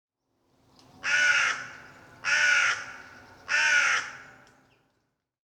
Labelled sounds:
Carrion Crow (Corvus corone)
- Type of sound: call
- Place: Souvigny-de-Touraine, Indre-et-Loire, Centre-Val de Loire, France
- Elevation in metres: 130
- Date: 2022-12-27 09:50